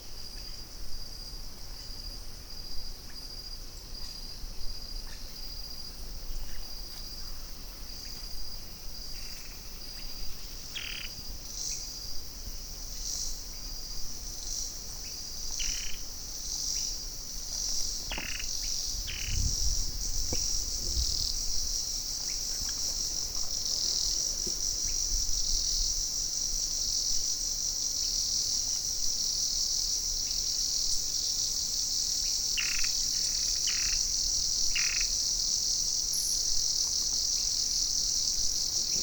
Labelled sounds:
Ochre-faced Tody-Flycatcher (Poecilotriccus plumbeiceps)
- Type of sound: song